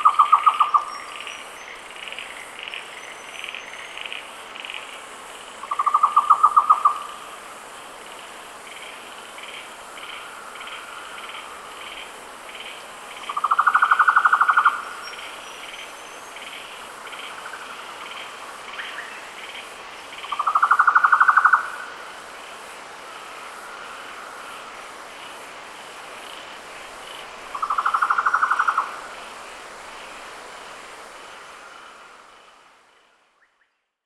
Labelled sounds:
Yellow-throated Honeyeater (Nesoptilotis flavicollis)
- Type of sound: call